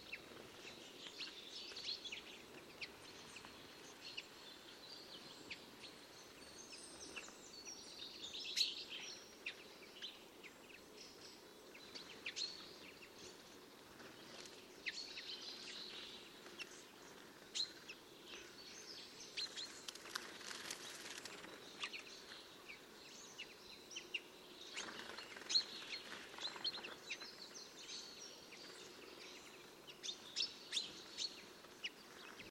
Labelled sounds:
Common Chaffinch (Fringilla coelebs)
- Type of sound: call